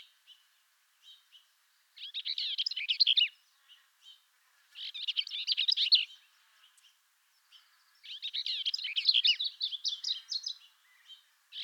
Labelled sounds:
Varied Bunting (Passerina versicolor)
- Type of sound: subsong